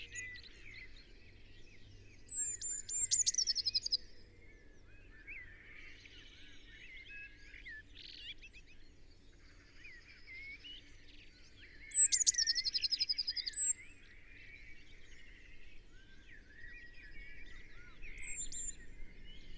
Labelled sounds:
Eurasian Blue Tit (Cyanistes caeruleus)
- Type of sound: call
- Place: Ryedale District (near Helperthorpe), North Yorkshire, England, United Kingdom
- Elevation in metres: 80
- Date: 2017-04-30 04:55